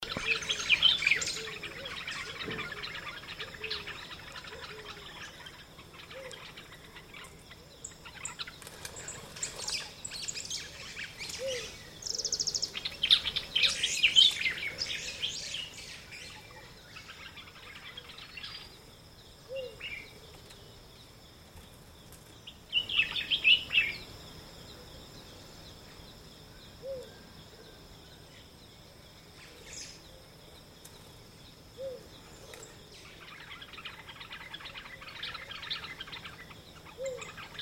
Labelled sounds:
Dark-capped Bulbul (Pycnonotus tricolor)
- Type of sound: song
- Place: Buffalo Springs and Samburu Reserves, Isiolo, Kenya
- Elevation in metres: 850
- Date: 2015-04-05 07:00